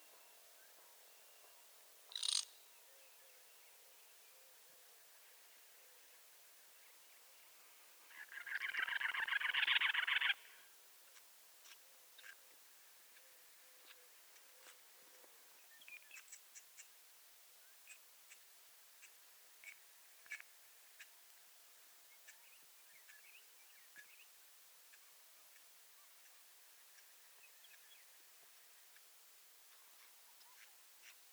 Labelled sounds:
Cactus Wren (Campylorhynchus brunneicapillus)